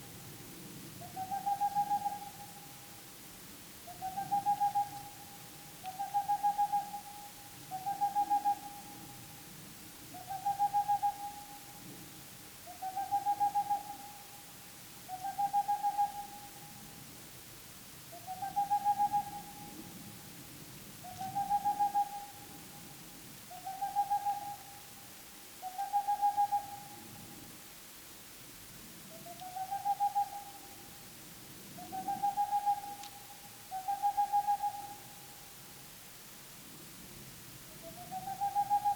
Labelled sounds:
Boreal Owl (Aegolius funereus)